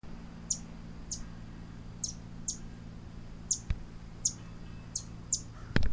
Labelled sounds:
Blackpoll Warbler (Setophaga striata)
- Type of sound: alarm call
- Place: Halifax, Halifax Regional Municipality, Nova Scotia, Canada
- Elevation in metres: 10
- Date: 2017-09-18 17:30